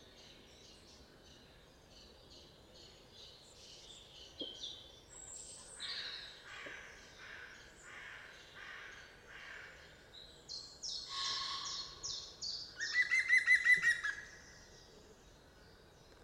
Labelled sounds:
European Green Woodpecker (Picus viridis)